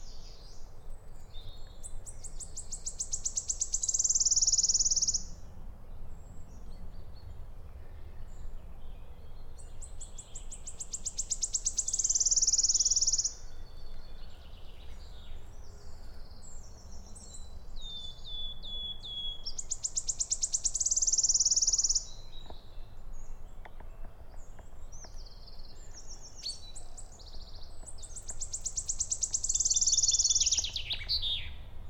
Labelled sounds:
Wood Warbler (Phylloscopus sibilatrix)
- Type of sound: song
- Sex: male
- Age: adult
- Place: Croneybyrne Wood, Ireland
- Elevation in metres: 180
- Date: 2021-06-06 07:30